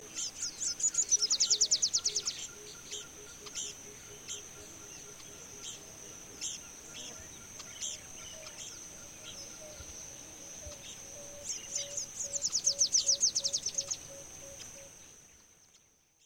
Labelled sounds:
Olive-bellied Sunbird (Cinnyris chloropygius)
- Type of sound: song
- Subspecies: kempi
- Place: Mbato-Bouaké, Abidjan, District des Lagunes, Ivory Coast
- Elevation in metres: 10
- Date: 2022-01-22 09:00